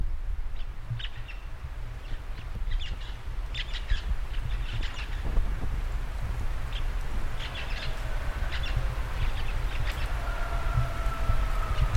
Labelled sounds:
Scaly-headed Parrot (Pionus maximiliani)
- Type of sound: flight call
- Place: Faxinal Preto, São José dos Ausentes, Rio Grande do Sul, Brazil
- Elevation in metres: 1200
- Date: 2014-07-30 11:00